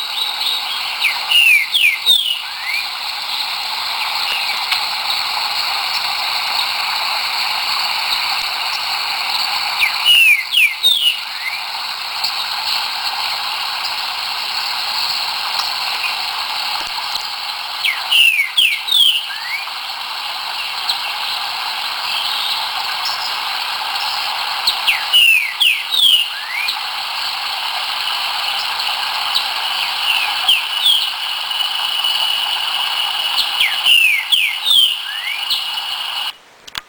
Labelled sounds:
Green-winged Saltator (Saltator similis)